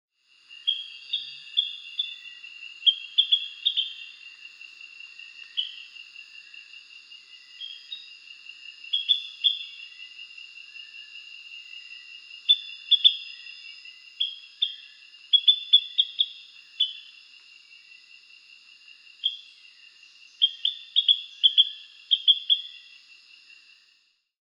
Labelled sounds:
Chestnut-rumped Woodcreeper (Xiphorhynchus pardalotus)
- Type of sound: call
- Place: Brownsberg, Brokopondo, Suriname
- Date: 2014-03-18 17:30